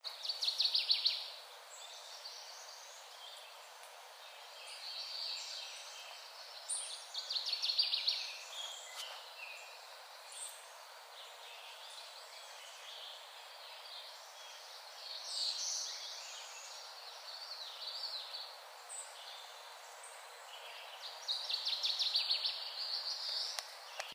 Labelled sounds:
Northern Waterthrush (Parkesia noveboracensis)
- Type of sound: song
- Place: Dover, Kent County, Delaware, United States
- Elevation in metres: 10
- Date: 2016-05-12 09:00
- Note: Filtered wind